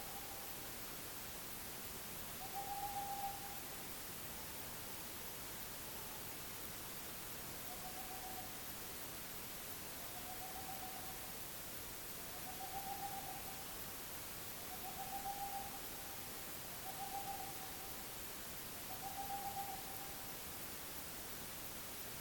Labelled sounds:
Boreal Owl (Aegolius funereus)